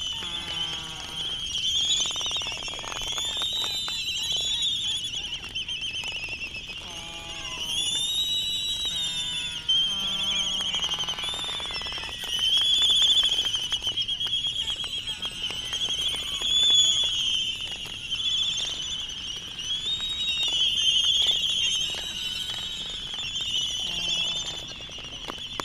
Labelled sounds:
Laysan Albatross (Phoebastria immutabilis)